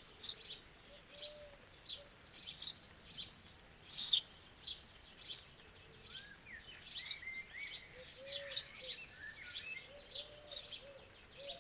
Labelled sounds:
Eurasian Tree Sparrow (Passer montanus)